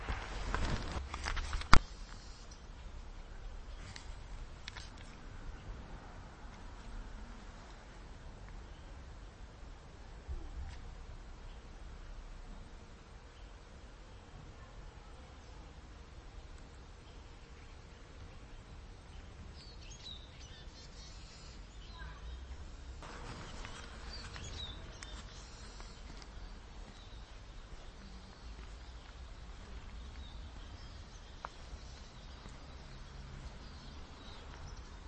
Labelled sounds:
Eurasian Siskin (Spinus spinus)
- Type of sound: call, song
- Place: Gmina Kęty (near Kęty), Powiat oświęcimski, Małopolskie, Poland
- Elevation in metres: 280
- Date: 2022-02-25 13:55